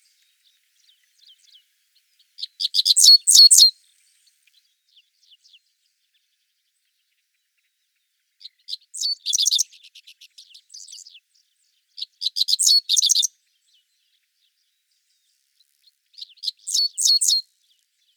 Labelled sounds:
Dickcissel (Spiza americana)
- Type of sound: song
- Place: Austin, Travis, Texas, United States
- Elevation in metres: 130
- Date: 2013-04-27 15:16
- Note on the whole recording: Recorded from car. Aircraft noise. Bird ~ 10' away, 2nd bird counter singing. High pass stepped from 2000 Hz to 1200 Hz